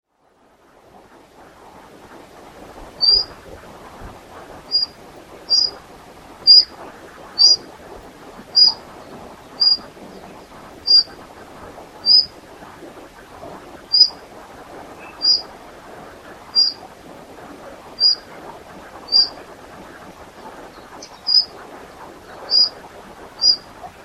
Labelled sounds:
Semicollared Flycatcher (Ficedula semitorquata)
- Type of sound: call, song
- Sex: male
- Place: Tatkovets, Dyulevo, Pazardzhik Province, Bulgaria
- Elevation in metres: 460
- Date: 2017-04-15 17:15